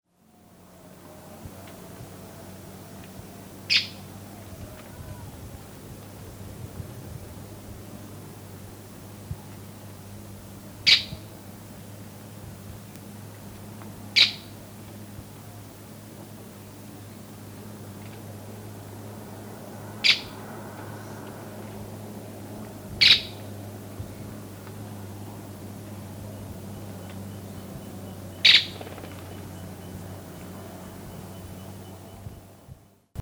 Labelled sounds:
Streak-capped Treehunter (Thripadectes virgaticeps)
- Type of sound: call
- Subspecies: virgaticeps
- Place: Carchi: Chilma, Ecuador
- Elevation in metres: 2300
- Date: 2002-04-05 17:45